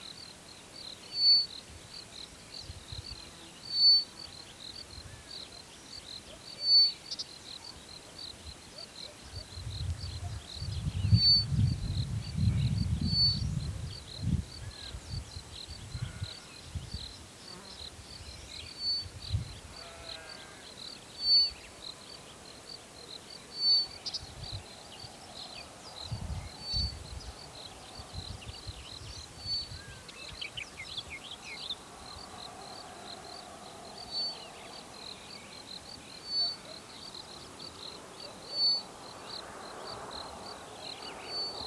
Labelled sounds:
Fan-tailed Grassbird (Catriscus brevirostris)
- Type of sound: song
- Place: Howick, Indlovu DC, KwaZulu-Natal, South Africa
- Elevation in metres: 1300
- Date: 2018-12-24 17:00
- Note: A bird singing from tall, moist grassland in a small valley. The song is the repeated, short, clear (unslurred) whistle, slightly higher pitched than XC449661. Probably the same individual as that singing in XC449657, XC449661, XC449666